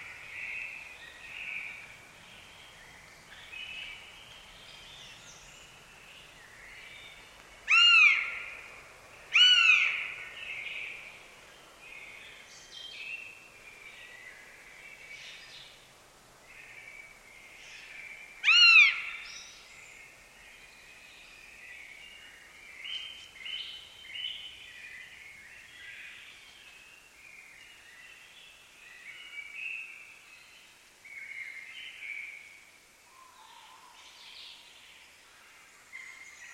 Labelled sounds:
Northern Goshawk (Accipiter gentilis)